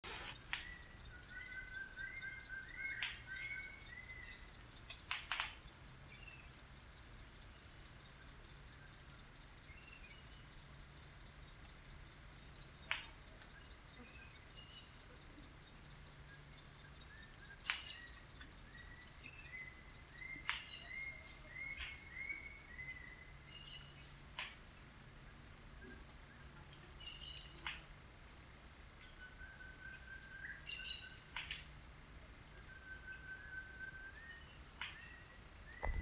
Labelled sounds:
Rufous-vented Ground Cuckoo (Neomorphus geoffroyi)
- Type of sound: bill-snapping
- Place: Centro de Investigación y Conservación de Río Los Amigos (CICRA), Peru
- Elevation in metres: 260
- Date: 2018-08-18 14:30